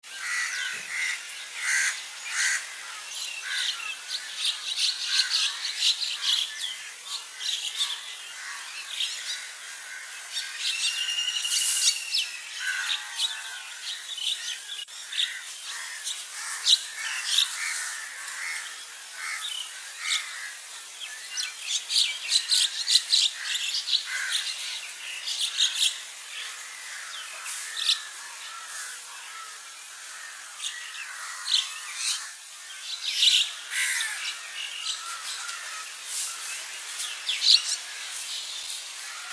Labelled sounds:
Red-rumped Swallow (Cecropis daurica)
- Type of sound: call
- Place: Odayam, Varkala, Kerala, India
- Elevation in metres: 0
- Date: 2006-02-06
- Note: A small flock containing probable 1st year birds feeding above palms